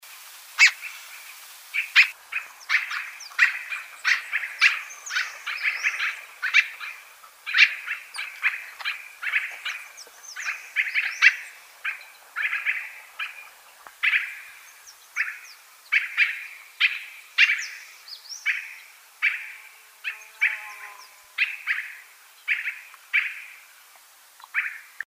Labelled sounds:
Scarlet-throated Tanager (Compsothraupis loricata)
- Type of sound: call
- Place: Palmeiras, Chapada Diamantina, Bahia., Brazil
- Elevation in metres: 750
- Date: 2011-08-13